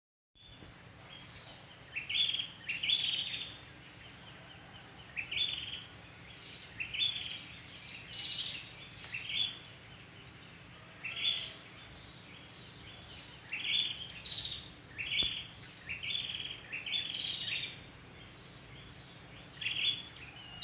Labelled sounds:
Olive-backed Tailorbird (Orthotomus sepium)